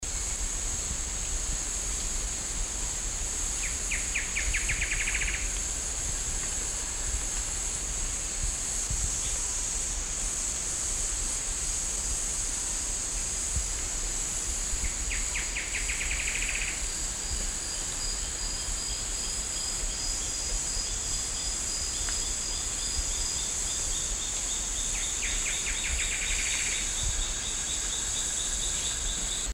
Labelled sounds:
Dugand's Antwren (Herpsilochmus dugandi)
- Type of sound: song
- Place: Orellana: 'Maxus' road km 37 (27 km SSE Pompeya), Ecuador
- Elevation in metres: 250
- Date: 1994-11-12